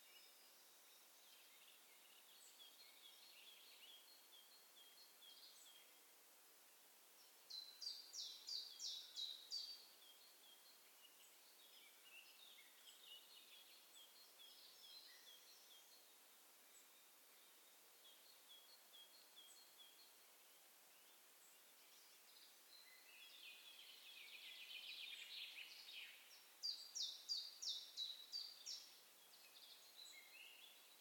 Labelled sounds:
Common Chiffchaff (Phylloscopus collybita)
- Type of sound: song